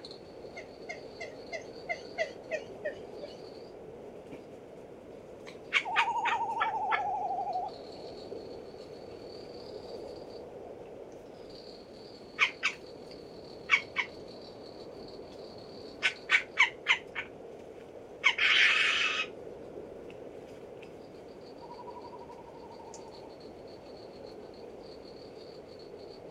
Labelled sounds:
Great Frigatebird (Fregata minor)